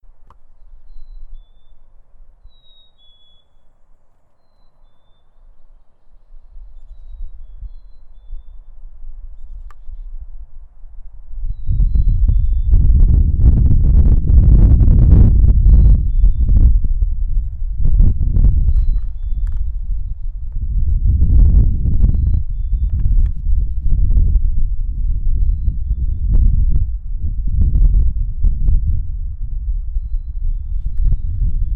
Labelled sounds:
Black-capped Chickadee (Poecile atricapillus)
- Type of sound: song
- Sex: male
- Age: adult
- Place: Trent University Nature Areas (near Peterborough), Peterborough County, Ontario, Canada
- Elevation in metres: 220
- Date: 2020-05-04 08:00